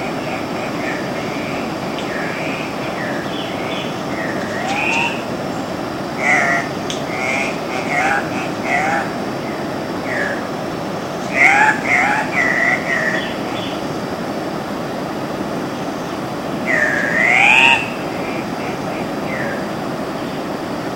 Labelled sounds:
Andean Cock-of-the-rock (Rupicola peruvianus)
- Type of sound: males at lek